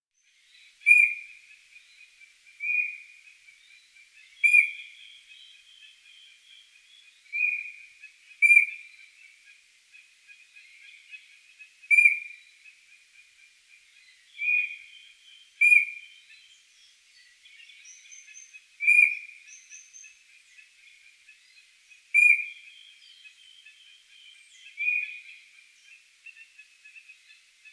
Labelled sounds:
Oxapampa Antpitta (Grallaria centralis)
- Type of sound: song
- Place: Apaya-Andamarca road, Junín, Peru
- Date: 2008-08-07 08:15
- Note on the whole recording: ID certainty 100%. (Archiv. tape 538 side A track 145 seq. A)